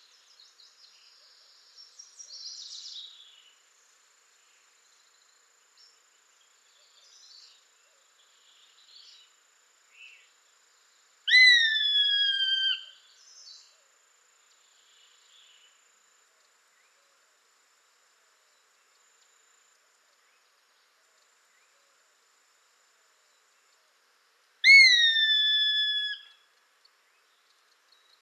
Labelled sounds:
Grey Hawk (Buteo plagiatus)
- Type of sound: call